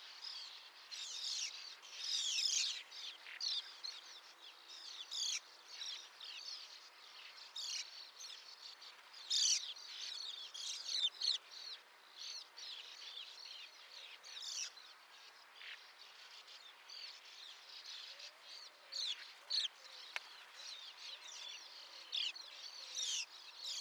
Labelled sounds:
Sand Martin (Riparia riparia)